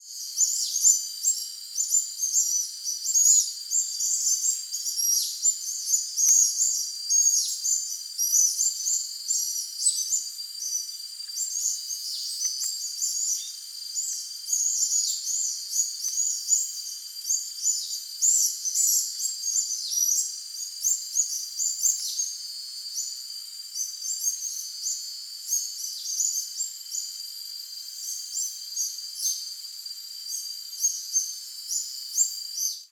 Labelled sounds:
Sooty Barbet (Caloramphus hayii)
- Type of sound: call
- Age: adult
- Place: Panti Bird Sanctuary, Johor, Malaysia
- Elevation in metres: 10
- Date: 2022-08-07 11:00